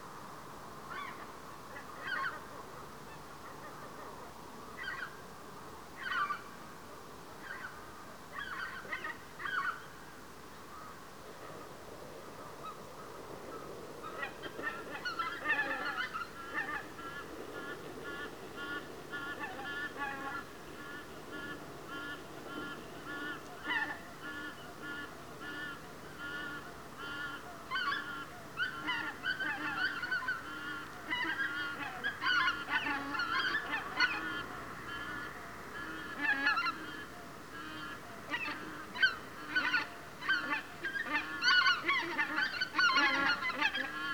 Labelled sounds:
Greater White-fronted Goose (Anser albifrons)
- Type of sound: nocturnal flight call
- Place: Hachmühlen, Niedersachsen, Germany
- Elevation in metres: 110
- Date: 2021-02-28 22:21